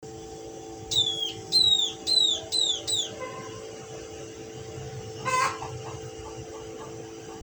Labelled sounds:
Southern Beardless Tyrannulet (Camptostoma obsoletum)
- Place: Los Esteros (near Manta), Manta, Manabí, Ecuador
- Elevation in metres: 20
- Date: 2021-03-28 10:35